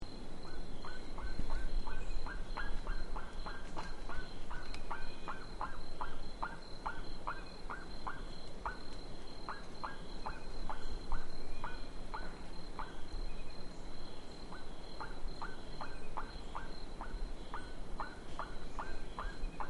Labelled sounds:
Cauca Guan (Penelope perspicax)
- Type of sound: call
- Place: SFF Otun-Quimbaya, Risaralda, Colombia
- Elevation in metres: 1875
- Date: 2011-02-04 08:38
- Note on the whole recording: agitated single individual calling for several minutes, gradually increasing in volume through duration of recording